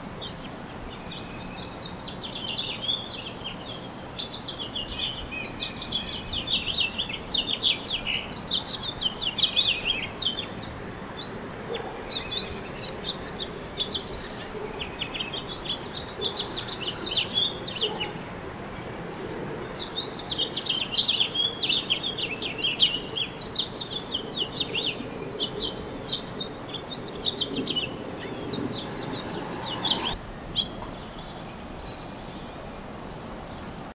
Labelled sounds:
House Finch (Haemorhous mexicanus)
- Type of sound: song